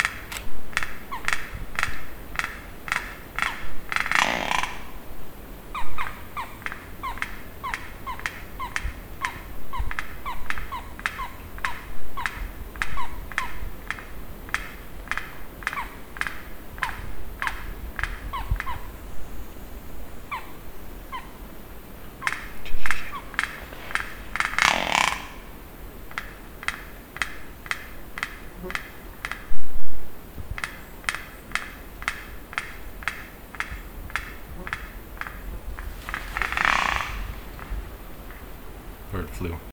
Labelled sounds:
Horned Guan (Oreophasis derbianus)
- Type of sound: alarm call